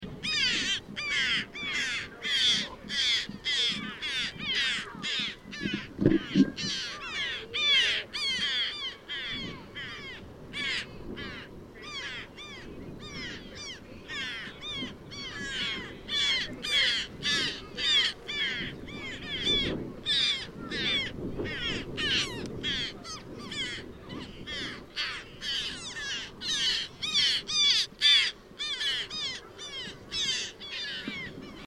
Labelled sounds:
Red-billed Chough (Pyrrhocorax pyrrhocorax)
- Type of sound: call
- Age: juvenile
- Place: Trearddur, Isle of Anglesey, Wales, United Kingdom
- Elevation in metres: 10
- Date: 2021-07-18 19:30